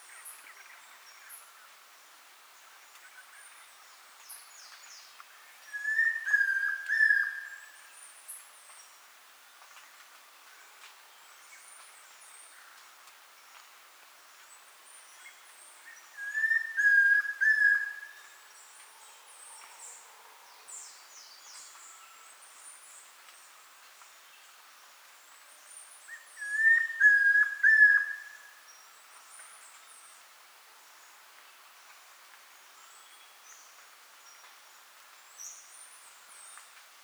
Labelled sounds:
Chestnut-crowned Antpitta (Grallaria ruficapilla)
- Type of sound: song